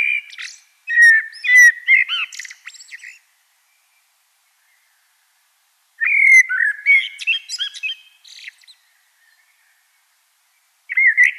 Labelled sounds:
Common Blackbird (Turdus merula)
- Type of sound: song